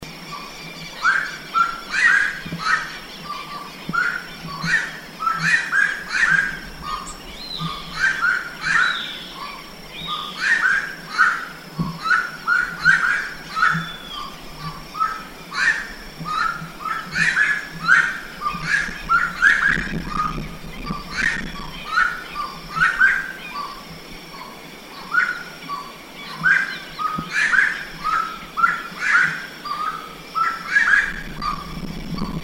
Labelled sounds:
Slaty-breasted Wood Rail (Aramides saracura)
- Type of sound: song
- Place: Ijuí, Rio Grande do Sul, Brazil
- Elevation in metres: 320
- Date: 2011-03-30 08:30